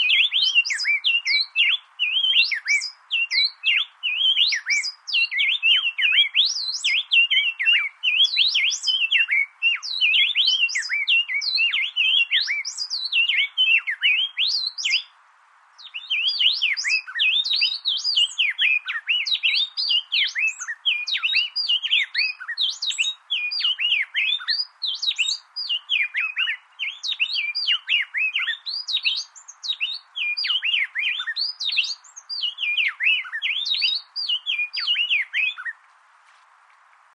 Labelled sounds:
Inca Wren (Pheugopedius eisenmanni)
- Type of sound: song